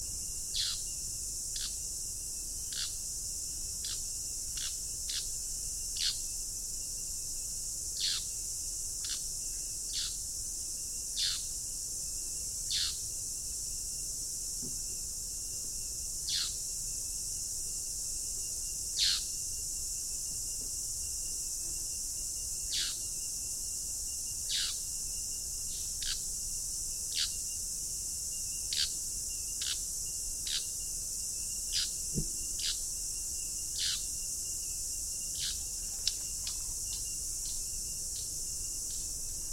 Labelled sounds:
Green Kingfisher (Chloroceryle americana)
- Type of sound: alarm call
- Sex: female
- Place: Nanchital, Ver Mangrove area in the river, Mexico
- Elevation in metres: 20
- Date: 2015-07-15 08:00
- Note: the bird you heard it's the one you see